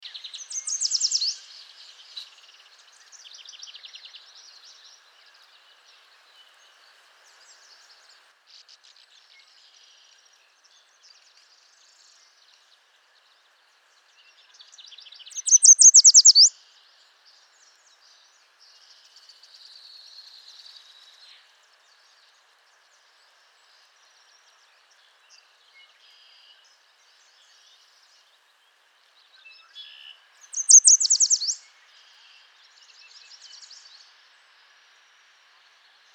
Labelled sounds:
American Yellow Warbler (Setophaga aestiva)
- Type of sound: song
- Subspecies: aestiva
- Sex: male
- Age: adult
- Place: Magee Marsh - boardwalk, Lucas County, Ohio, United States
- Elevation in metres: 170
- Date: 2023-05-15 12:19
- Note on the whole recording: from 6 m up in a willow tree, then 2 m up in willow shrubbery; songs; different from any recorded before; interval shortened at 1:05, two more songs, same area, not sure if same bird (different song type)